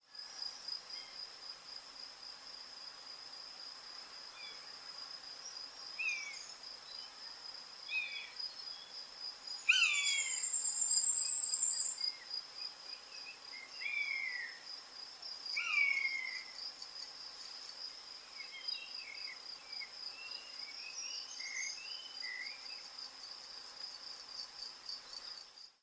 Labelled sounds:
Common Buzzard (Buteo buteo)
- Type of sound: flight call
- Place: Pinhal da Gelfa (near Vila Praia de Âncora), Caminha, Viana do Castelo, Portugal
- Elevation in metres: 10
- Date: 2023-05-06 17:35